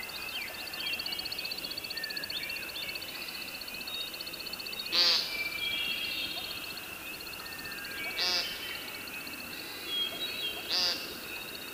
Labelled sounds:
American Woodcock (Scolopax minor)